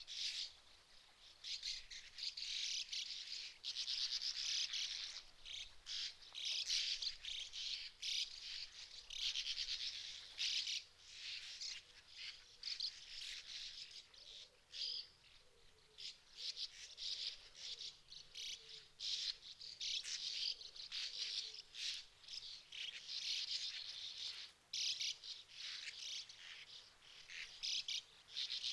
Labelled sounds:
Sand Martin (Riparia riparia)
- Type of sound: call